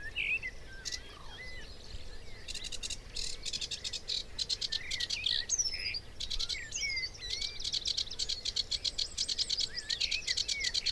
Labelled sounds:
Sedge Warbler (Acrocephalus schoenobaenus)
- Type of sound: song